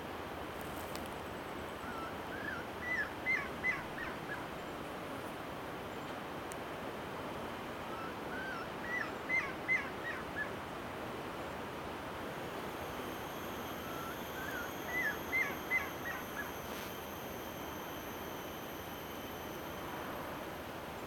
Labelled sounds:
Stork-billed Kingfisher (Pelargopsis capensis)